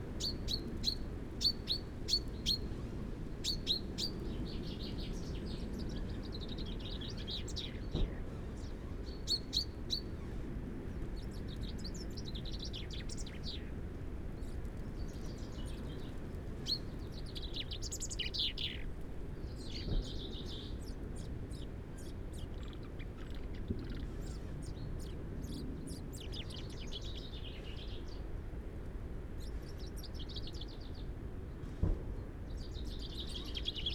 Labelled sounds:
Common Chaffinch (Fringilla coelebs)
- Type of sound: call, song
- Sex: male
- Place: Ryedale District (near West Lutton), North Yorkshire, England, United Kingdom
- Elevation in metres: 100
- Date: 2015-02-24 08:08
- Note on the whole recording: Chaffinch song and call ... not filtered ... parabolic ... windy